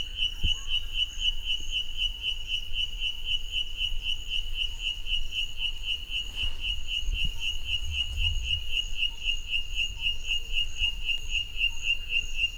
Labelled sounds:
Olive-green Camaroptera (Camaroptera chloronota)
- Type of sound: song